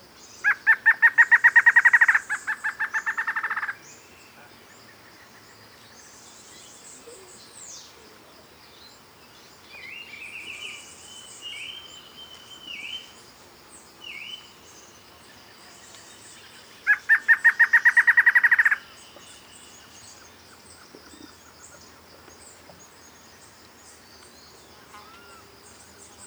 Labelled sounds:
Planalto Slaty Antshrike (Thamnophilus pelzelni)
- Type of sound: song